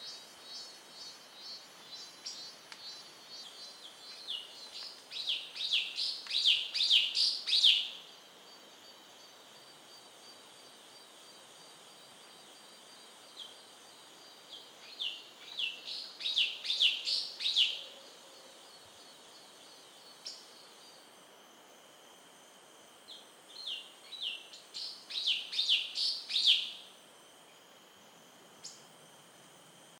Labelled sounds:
Yellow-green Grosbeak (Caryothraustes canadensis)